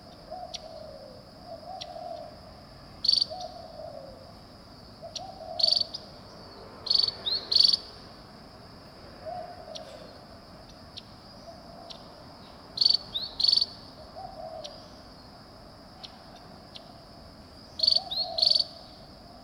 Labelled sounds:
White-rumped Munia (Lonchura striata)